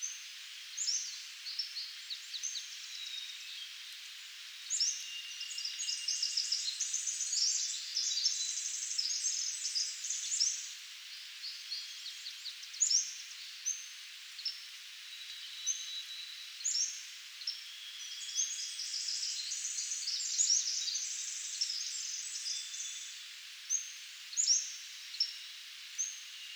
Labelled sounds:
Pacific-slope Flycatcher (Empidonax difficilis)
- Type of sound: song